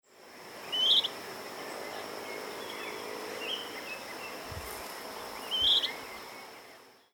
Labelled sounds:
Western Wood Pewee (Contopus sordidulus)
- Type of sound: call
- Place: Santa Tecla, La Libertad, El Salvador
- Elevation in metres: 1100
- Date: 2017-05-03 16:00